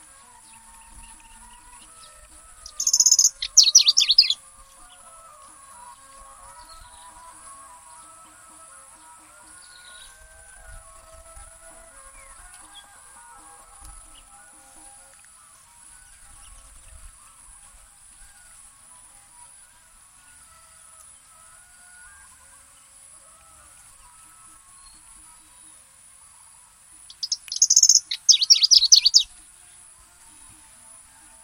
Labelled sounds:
Pallas's Grasshopper Warbler (Helopsaltes certhiola)
- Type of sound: call, song
- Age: adult
- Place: Kratie Marsh, Cambodia
- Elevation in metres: 20
- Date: 2016-03-14 16:00